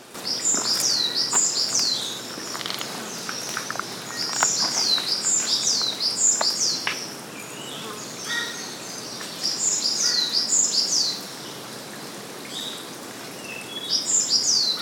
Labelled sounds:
Iriomote Tit (Sittiparus olivaceus)
- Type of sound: song
- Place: Taketomi-chō, Yaeyama-gun, Okinawa-ken, Japan
- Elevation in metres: 10
- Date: 2018-03-05 12:00